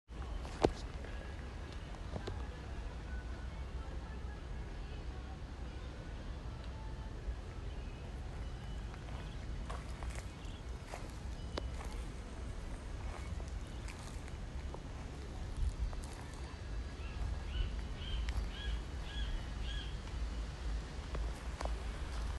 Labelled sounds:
Roadside Hawk (Rupornis magnirostris)
- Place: Reserva ecologica costanera Sur, Argentina
- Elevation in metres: 10
- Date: 2024-01-21 16:00